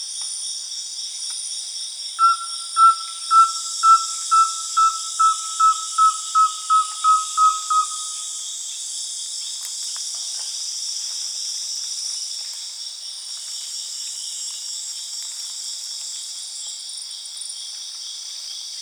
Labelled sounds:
Rusty-belted Tapaculo (Liosceles thoracicus)
- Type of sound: song
- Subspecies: erithacus
- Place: Sani Lodge, Sucumbíos, Ecuador
- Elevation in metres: 240
- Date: 2019-05-12 17:00